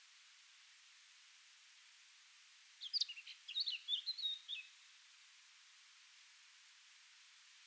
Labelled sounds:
Eurasian Blackcap (Sylvia atricapilla)
- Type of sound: nocturnal flight call
- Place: Tombeek Kerkstraat (near Overijse), Vlaams-Brabant, Vlaanderen, Belgium
- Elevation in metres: 10
- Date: 2020-05-02 00:30